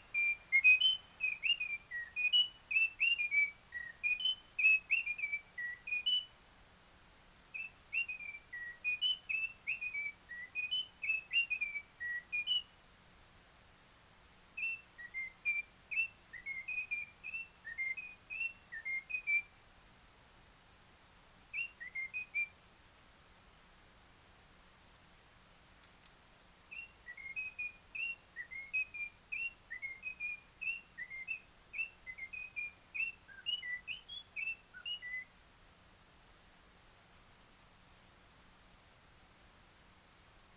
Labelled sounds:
Munchique Wood Wren (Henicorhina negreti)
- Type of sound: song